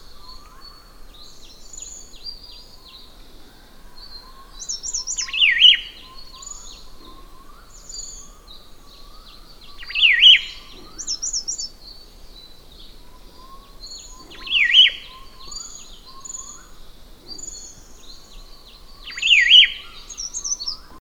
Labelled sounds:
Variegated Laughingthrush (Trochalopteron variegatum)
- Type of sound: song